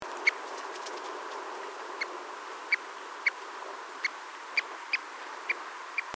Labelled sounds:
Diademed Sandpiper-Plover (Phegornis mitchellii)
- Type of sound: call
- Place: Patapampa, Arequipa, Peru
- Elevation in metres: 4750
- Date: 2009-11-13 09:50
- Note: calls given in flight; heavy wind noise partially filtered out